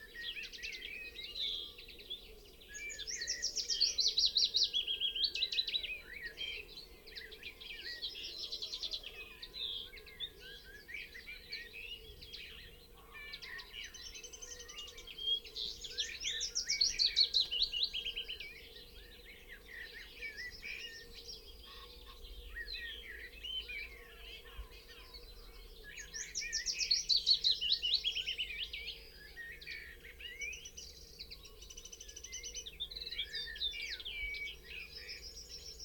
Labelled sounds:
Willow Warbler (Phylloscopus trochilus)
- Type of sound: song